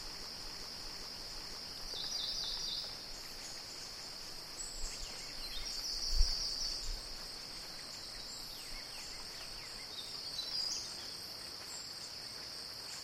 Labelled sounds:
Island Leaf Warbler (Phylloscopus poliocephalus)
- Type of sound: song
- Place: Jalan Logging Besar, East Morotai, Morotai Island, North Maluku, Indonesia
- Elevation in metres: 820
- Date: 2014-07-07 09:00
- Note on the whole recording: Possibly an undescribed subspecies as there is apparently no previous record of Island Leaf-Warbler in Morotai. At the edge of logged / primary forest